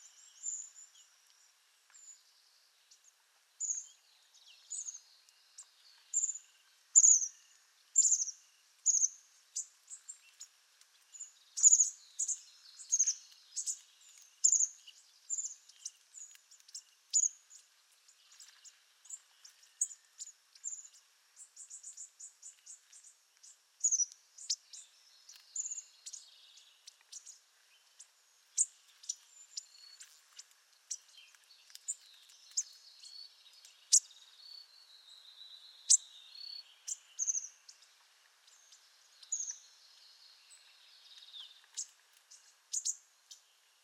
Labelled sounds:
American Bushtit (Psaltriparus minimus)
- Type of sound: call